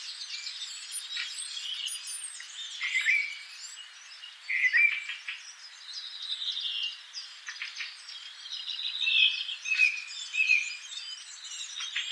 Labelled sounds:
Song Thrush (Turdus philomelos)
- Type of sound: song